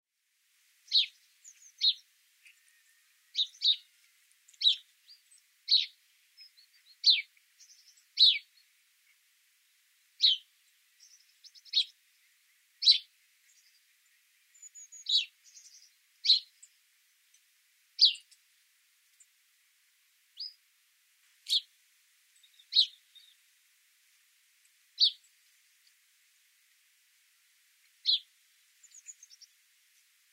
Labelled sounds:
House Sparrow (Passer domesticus)
- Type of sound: call
- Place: Buytenpark west, Zoetermeer, ZH, Netherlands
- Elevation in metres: -4
- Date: 2011-09-02 09:25
- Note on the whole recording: Single bird in hedgerow. [BpZw 52.069, 4.450]